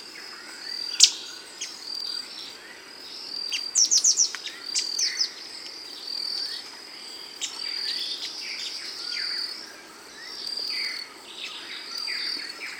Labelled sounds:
Streak-capped Antwren (Terenura maculata)
- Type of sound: call